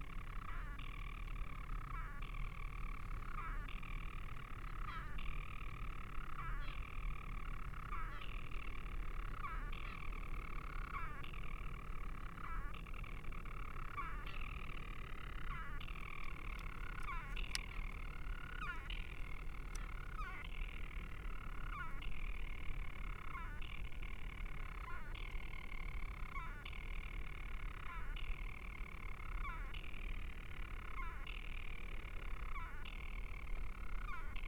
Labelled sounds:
European Storm Petrel (Hydrobates pelagicus)
- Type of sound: song